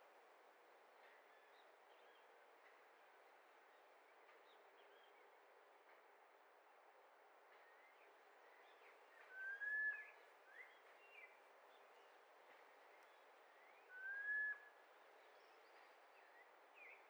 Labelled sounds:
Lesser Ground Cuckoo (Morococcyx erythropygus)
- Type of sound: call